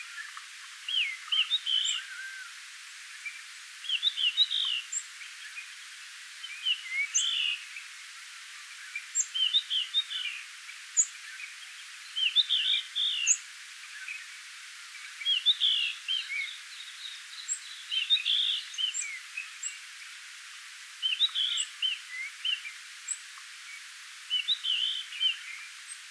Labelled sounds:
White-browed Scrub Robin (Cercotrichas leucophrys)
- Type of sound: call
- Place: JB Marks Local Municipality, Southern DC, North West, South Africa
- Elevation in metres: 1500
- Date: 2019-09-11 07:30